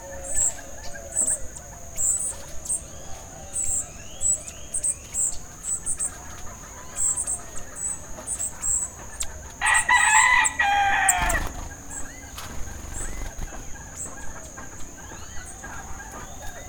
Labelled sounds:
Bananaquit (Coereba flaveola)
- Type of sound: call